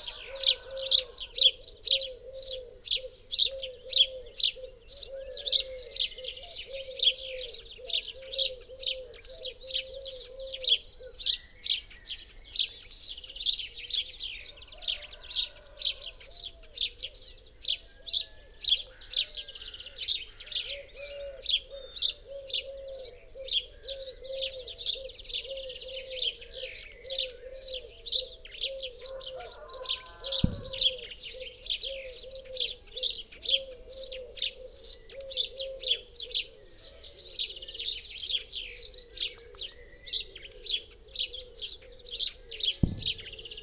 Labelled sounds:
House Sparrow (Passer domesticus)
- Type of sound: call